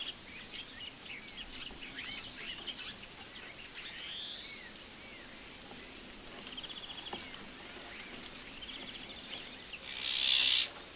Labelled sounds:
Iberian Magpie (Cyanopica cooki)
- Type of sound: call